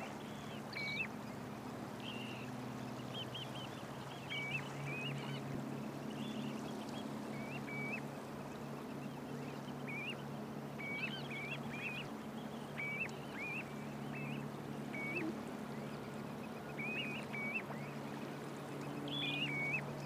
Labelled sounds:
Common Ringed Plover (Charadrius hiaticula)